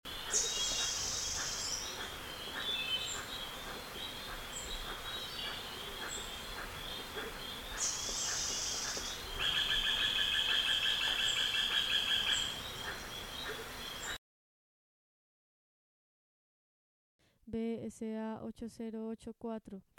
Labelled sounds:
Golden-olive Woodpecker (Colaptes rubiginosus)
- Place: Vereda El Laurel, Hacienda Termópilas, Colombia
- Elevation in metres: 2250
- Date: 2002-02-27